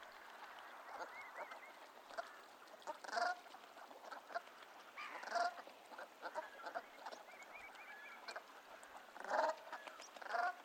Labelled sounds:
Brant Goose (Branta bernicla)
- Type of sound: call